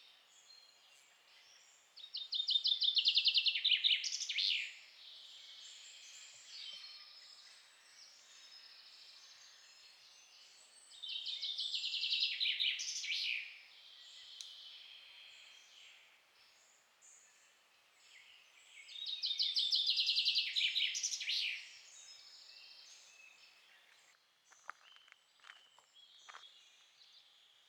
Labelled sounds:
Common Chaffinch (Fringilla coelebs)
- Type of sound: song